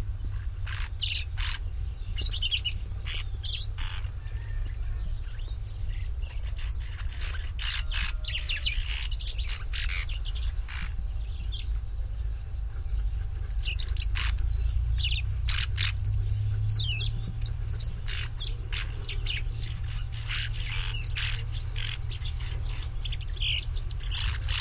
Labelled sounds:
Lark Sparrow (Chondestes grammacus)
- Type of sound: song